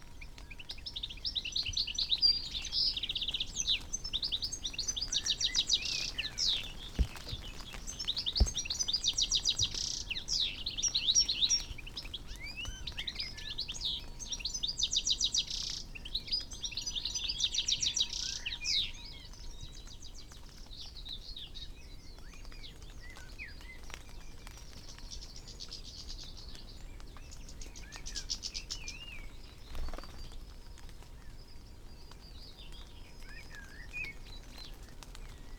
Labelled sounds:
European Goldfinch (Carduelis carduelis)